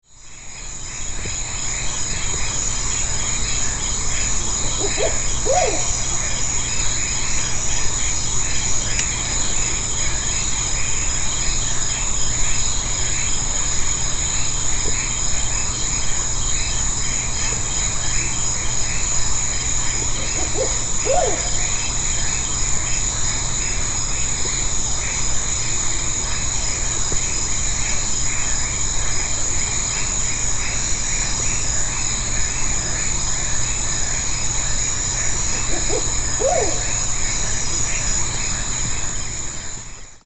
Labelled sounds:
Black-and-white Owl (Strix nigrolineata)
- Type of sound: song
- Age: adult
- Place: Cimitarra, Santander, Colombia
- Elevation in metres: 100
- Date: 2020-08-14 08:30